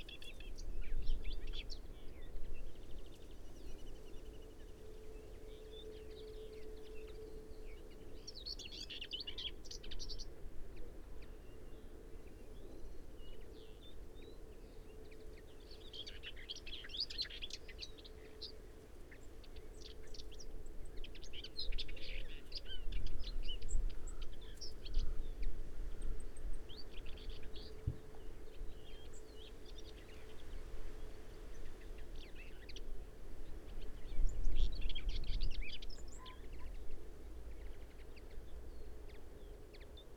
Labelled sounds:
Common Whitethroat (Curruca communis)
- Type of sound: song